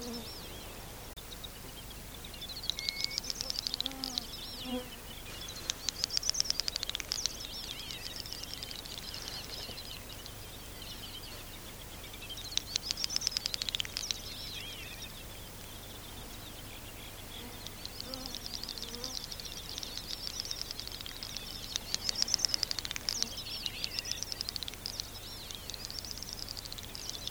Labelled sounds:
Great Snipe (Gallinago media)
- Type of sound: song